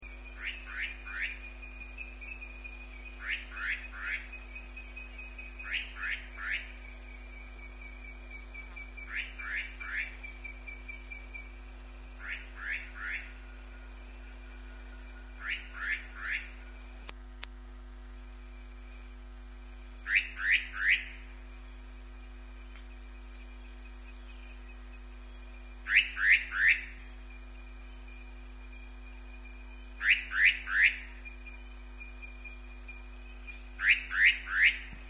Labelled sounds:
Finsch's Rufous Thrush (Stizorhina finschi)
- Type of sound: call
- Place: Freetown Peninsula, Sierra Leone
- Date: 2006-12-02